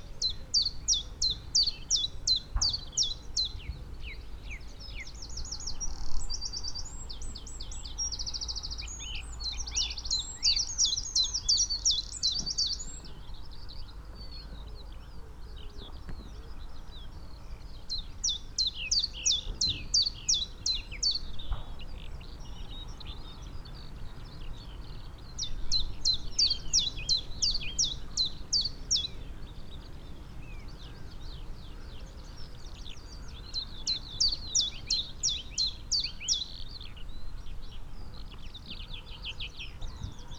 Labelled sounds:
Common Chiffchaff (Phylloscopus collybita)
- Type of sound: song